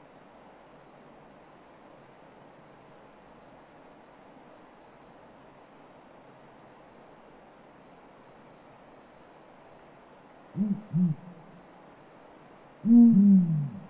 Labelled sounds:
Blakiston's Fish Owl (Bubo blakistoni)
- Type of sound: duet